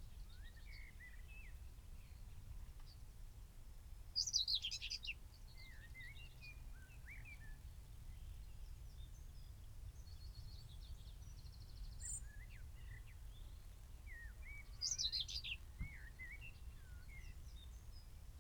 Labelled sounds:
Common Whitethroat (Curruca communis)
- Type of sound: song